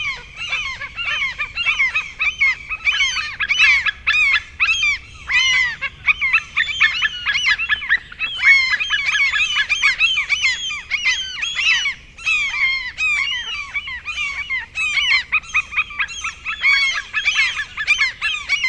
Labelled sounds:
White-tailed Eagle (Haliaeetus albicilla)
- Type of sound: song
- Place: Södermanland, Sweden
- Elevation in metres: 50
- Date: 2016-06-20 00:00
- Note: SNR 48dB(ISO/ITU)